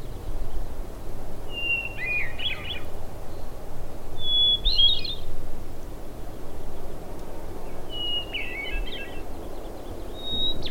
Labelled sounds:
Hermit Thrush (Catharus guttatus)
- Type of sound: song